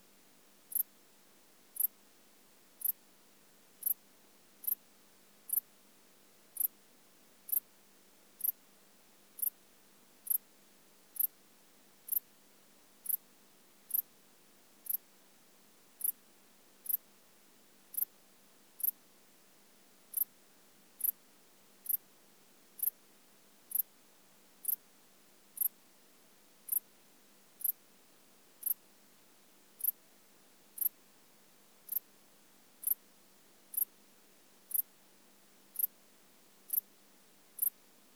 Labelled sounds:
Fischer's Bush-cricket (Pholidoptera fallax)
- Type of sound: calling song